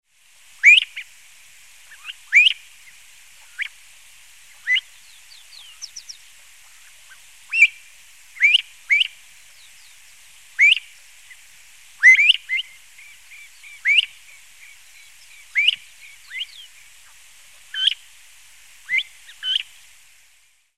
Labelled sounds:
Elegant Crested Tinamou (Eudromia elegans)
- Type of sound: song
- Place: Piedra Parada, Chubut, Argentina
- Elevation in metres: 450
- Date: 1999-07-09